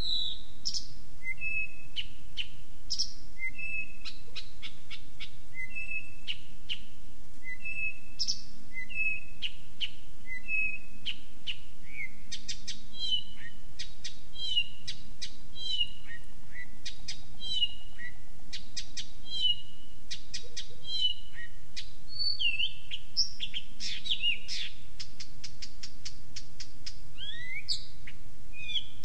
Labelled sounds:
Blyth's Reed Warbler (Acrocephalus dumetorum)
- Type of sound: song